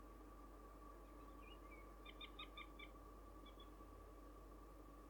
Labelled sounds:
Common Moorhen (Gallinula chloropus)
- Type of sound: nocturnal flight call
- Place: Plaça Vila VNG - Catalunya, Spain
- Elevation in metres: 20
- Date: 2020-04-02 05:03